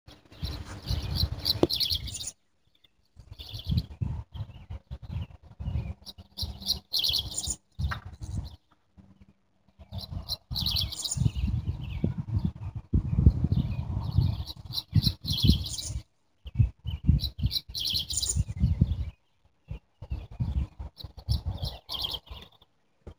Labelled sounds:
Dickcissel (Spiza americana)
- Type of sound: song
- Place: Lincoln (near Hutchinson), Reno County, Kansas, United States
- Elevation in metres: 480
- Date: 2018-05-21 19:00
- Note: Male singing from the top of a tree at the edge of a field. There is also another male singing in the background, that was about 100 feet away singing on a fencepost at the edge of the same field